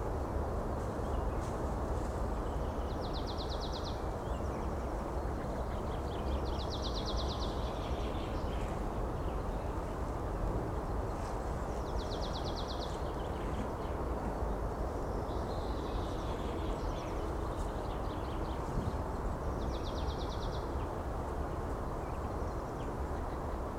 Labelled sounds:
Marsh Tit (Poecile palustris)
- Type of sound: song